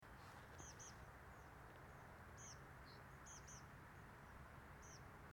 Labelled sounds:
Tree Pipit (Anthus trivialis)
- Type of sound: flight call
- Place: Berlin, Germany
- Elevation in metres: 40
- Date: 2018-09-01 09:00